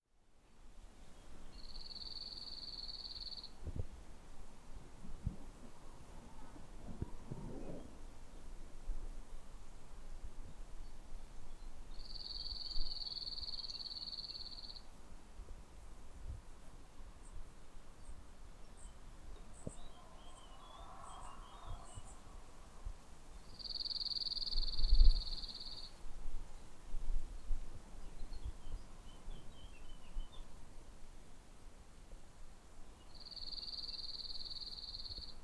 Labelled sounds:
Cirl Bunting (Emberiza cirlus)
- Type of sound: song
- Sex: male
- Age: adult
- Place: Mandailles-Saint-Julien, Cantal, Auvergne-Rhône-Alpes, France
- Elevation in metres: 1000
- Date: 2020-07-10 11:30
- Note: Singing male in tree